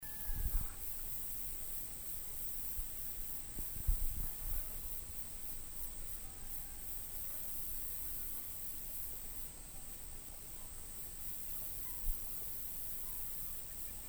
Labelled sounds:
Great Grebe (Podiceps major)
- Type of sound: song
- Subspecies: major
- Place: Arrocera Carlen (Colonia Teresa), San Javier, Santa Fe, Argentina
- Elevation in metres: 70
- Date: 2010-03-22